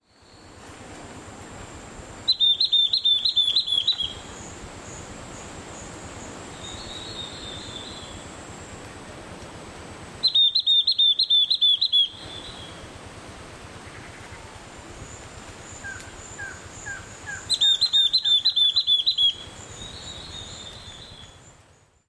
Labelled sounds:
Ferruginous-backed Antbird (Myrmoderus ferrugineus)
- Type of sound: song
- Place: Rio Grande forest reserve, Bolívar, Venezuela
- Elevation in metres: 160
- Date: 2015-02-07 00:00